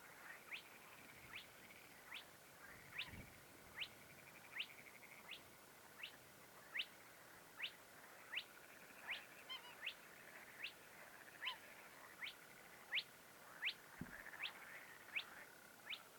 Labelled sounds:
Spotted Crake (Porzana porzana)
- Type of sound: song